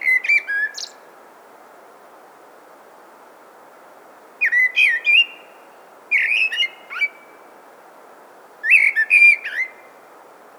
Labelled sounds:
Common Blackbird (Turdus merula)
- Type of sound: song